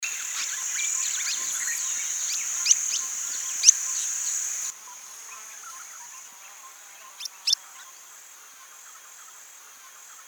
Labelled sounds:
Stout Cisticola (Cisticola robustus)
- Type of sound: flight call
- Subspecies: nuchalis
- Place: Grass clearing in Kakamega Forest, Kakamega County, Kenya
- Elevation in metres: 1600
- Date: 2018-11-23 10:01
- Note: [Thanks to James Bradly for confirming the ID] Two different short cuts of birds calling in flight joined together